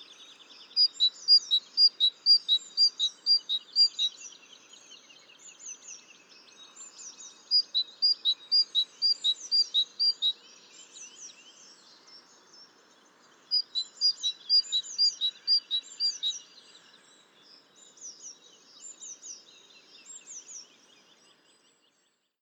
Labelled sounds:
Great Tit (Parus major)
- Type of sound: call